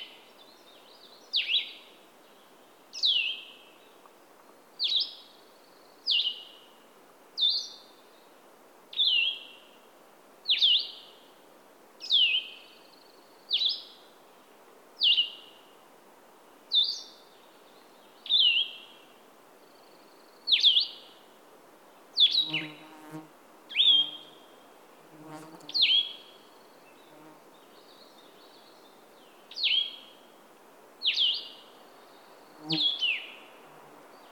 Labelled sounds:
Blue-headed Vireo (Vireo solitarius)
- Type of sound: song